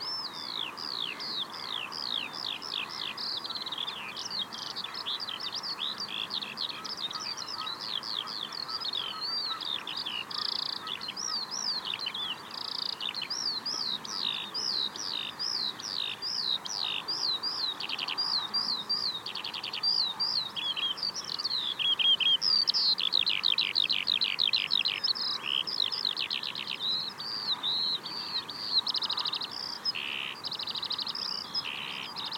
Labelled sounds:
Eurasian Skylark (Alauda arvensis)
- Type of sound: song